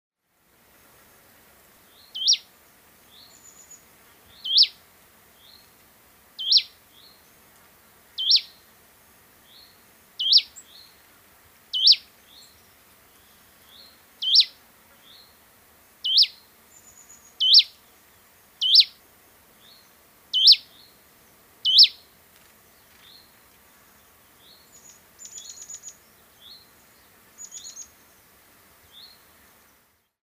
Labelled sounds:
Hutton's Vireo (Vireo huttoni)
- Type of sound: song
- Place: Super Trail, Madera Canyon, Continental, Arizona, United States
- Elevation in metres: 1800
- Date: 2012-08-07 13:35